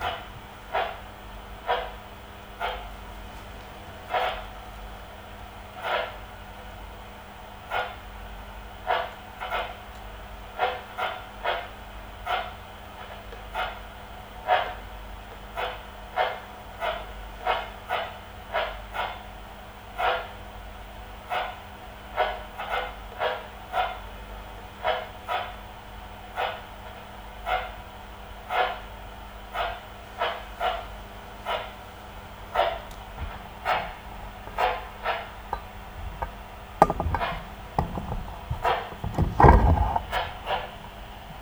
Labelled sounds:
Bei-Bienko's Bush-cricket (Yersinella beybienkoi)
- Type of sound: calling song
- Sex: male
- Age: adult
- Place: Istrien, Umg. Triest, Italy
- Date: 1991-08-28
- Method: studio recording
- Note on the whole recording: Filename: yebe9104_125.wav; light: position-detection lamp; tape no.: R91-4; in 10x10x10 cm Plastikkaefig aufgenommen